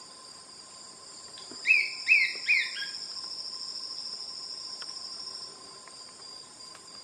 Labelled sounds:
Brownish Twistwing (Cnipodectes subbrunneus)
- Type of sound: song
- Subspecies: minor
- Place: Caño bajo Aguas Negras, Solano, Caqueta., Colombia
- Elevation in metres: 180
- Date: 2018-04-25 17:00